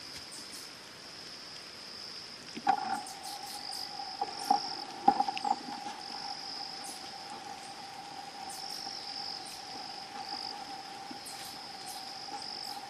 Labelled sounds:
Black-faced Dacnis (Dacnis lineata)
- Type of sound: call
- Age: adult
- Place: Trilha Mata da Lagoa - Carajás, Parauapebas-PA, Pará, Brazil
- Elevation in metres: 700
- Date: 2023-09-07 14:07
- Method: in the hand